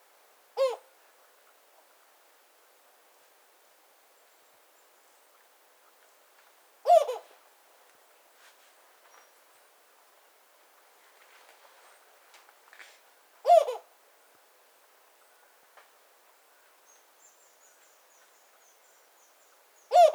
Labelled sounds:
Jocotoco Antpitta (Grallaria ridgelyi)
- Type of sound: call